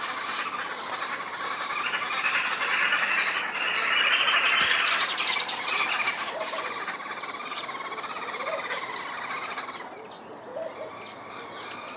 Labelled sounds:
Green Wood Hoopoe (Phoeniculus purpureus)
- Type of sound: song